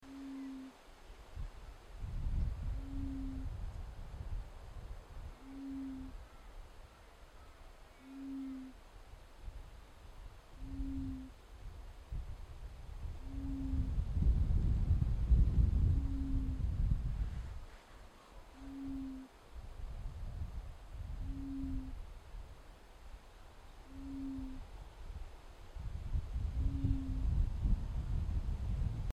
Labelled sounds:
Common Bronzewing (Phaps chalcoptera)
- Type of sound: call
- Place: Aldinga Beach, South Australia, Australia
- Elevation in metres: 20
- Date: 2014-01-25 08:00
- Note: A male calling while perching in a tree